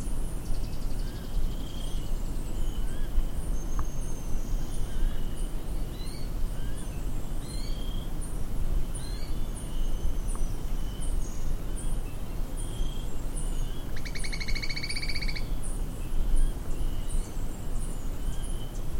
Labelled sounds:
Black-throated Tody-Tyrant (Hemitriccus granadensis)
- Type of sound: song